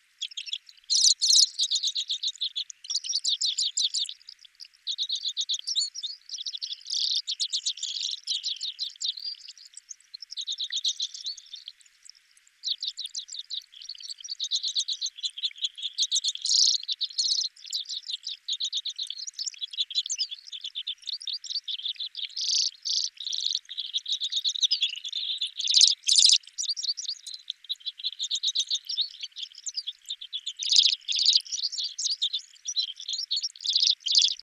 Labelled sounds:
Common Redpoll (Acanthis flammea)